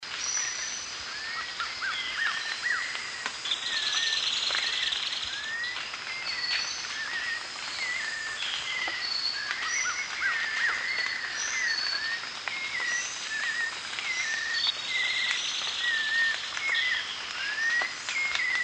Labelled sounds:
White-necked Thrush (Turdus albicollis)
- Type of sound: song
- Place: Serra do Ouro, Estação Ecológica de Murici, Murici, Alagoas, Brazil
- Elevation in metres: 440
- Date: 2002-10-13 5:32
- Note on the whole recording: DCB 432-5f